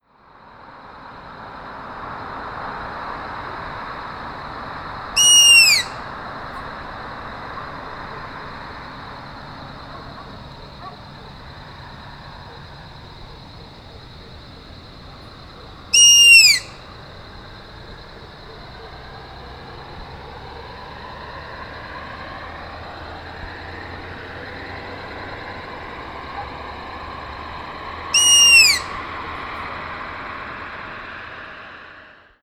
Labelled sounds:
Striped Owl (Asio clamator)
- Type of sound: song
- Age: adult
- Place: Brasília, Distrito Federal, Brazil
- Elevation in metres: 1100
- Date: 2020-09-29 20:00